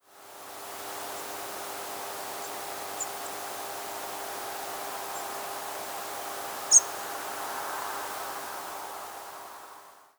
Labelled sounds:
European Robin (Erithacus rubecula)
- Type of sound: nocturnal flight call
- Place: Tartu, Tartu City, Tartu maakond, Estonia
- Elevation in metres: 70
- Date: 2019-09-18 01:00